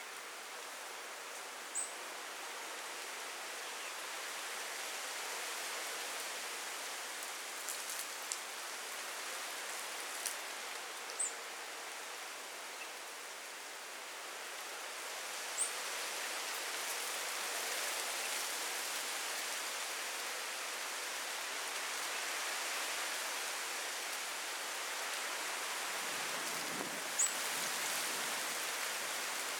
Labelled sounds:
White-crowned Sparrow (Zonotrichia leucophrys)
- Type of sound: call
- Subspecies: leucophrys
- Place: Peveto Woods Sanctuary, Cameron Par., LA, United States
- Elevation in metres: 0
- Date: 2015-04-20 11:30